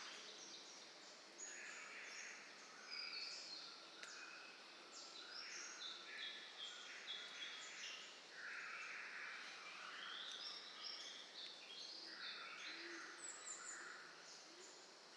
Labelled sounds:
Eastern Whipbird (Psophodes olivaceus)
- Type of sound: song